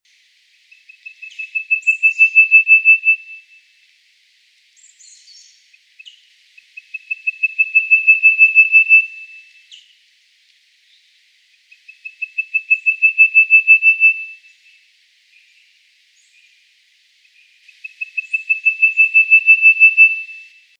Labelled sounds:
Papuan Treecreeper (Cormobates placens)
- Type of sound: song
- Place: Baliem Valley, Indonesia
- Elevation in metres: 3400
- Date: 2009-07-24